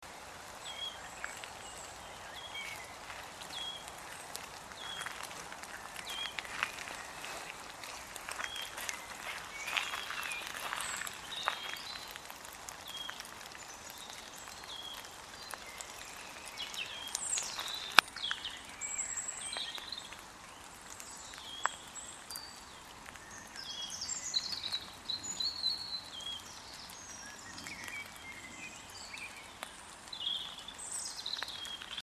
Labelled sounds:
Wood Warbler (Phylloscopus sibilatrix)
- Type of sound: call
- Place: Königstuhl Heidelberg, Germany
- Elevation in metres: 360
- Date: 2017-05-01 17:30